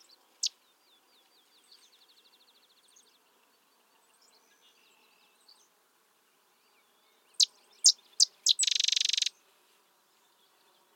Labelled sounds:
Sedge Wren (Cistothorus stellaris)